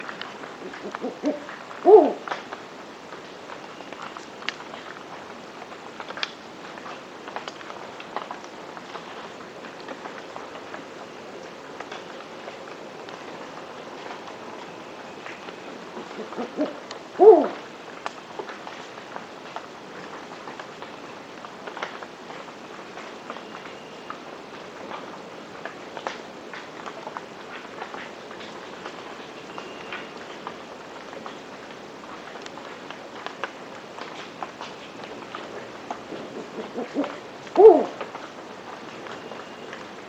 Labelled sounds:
Black-banded Owl (Strix huhula)
- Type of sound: song
- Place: Cabañas San Isidro, Cosanga, Napo, Ecuador
- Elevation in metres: 2000
- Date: 2010-11-17 19:55
- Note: This is the famous 'San Isidro Owl'